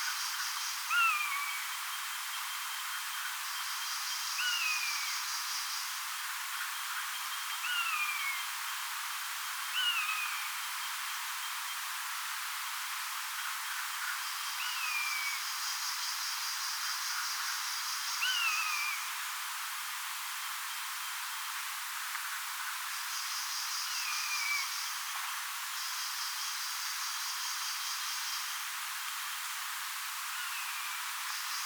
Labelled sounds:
Mountain Buzzard (Buteo oreophilus)
- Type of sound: call